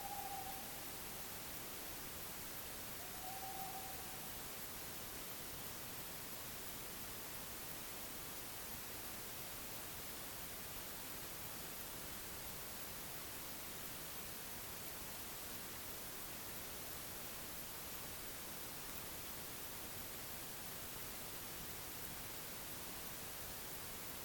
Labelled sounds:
Boreal Owl (Aegolius funereus)